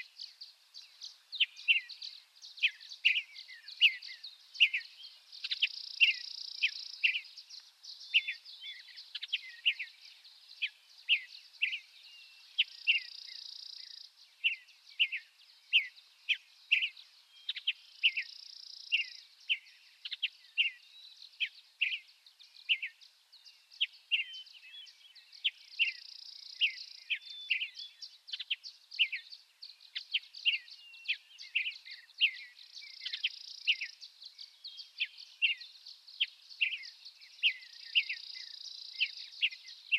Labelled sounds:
Western Bluebird (Sialia mexicana)
- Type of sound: dawn song